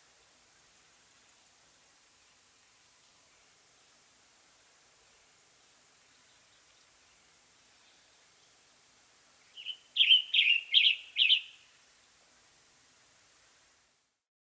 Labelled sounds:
Western Tanager (Piranga ludoviciana)
- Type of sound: song